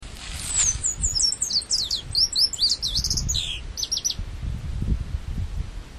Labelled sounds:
Shiny Cowbird (Molothrus bonariensis)
- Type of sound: song
- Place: Banhado do Maçarico region, Rio Grande, Rio Grande do Sul, Brazil
- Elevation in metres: 18
- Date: 2011-12-07 16:00